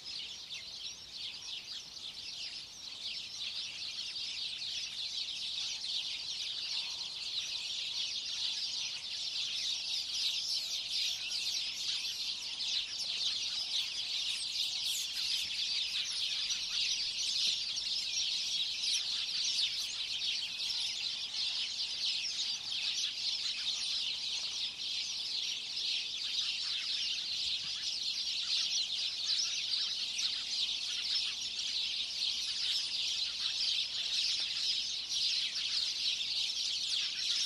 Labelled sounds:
Spanish Sparrow (Passer hispaniolensis)